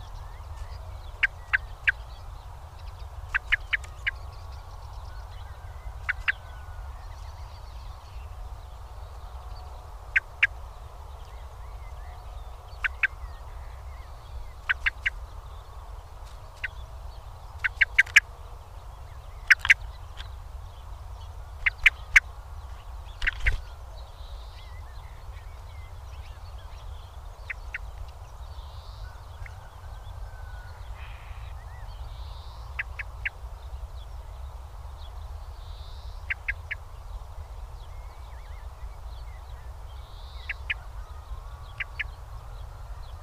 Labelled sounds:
Common Blackbird (Turdus merula)
- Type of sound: call